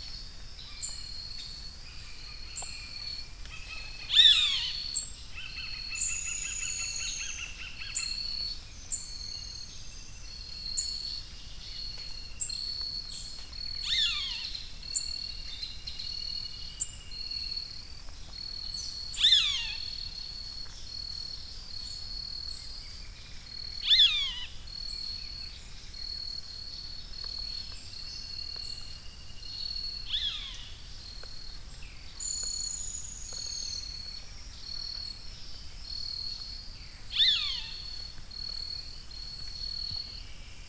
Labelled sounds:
Roadside Hawk (Rupornis magnirostris)
- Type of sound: call